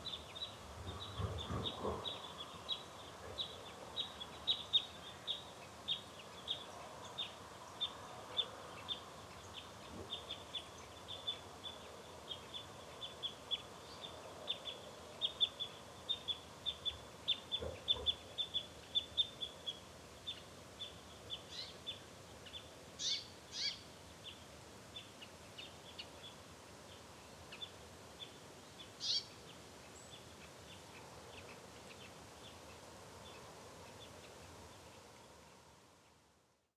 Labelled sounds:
Parrot Crossbill (Loxia pytyopsittacus)
- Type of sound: flight call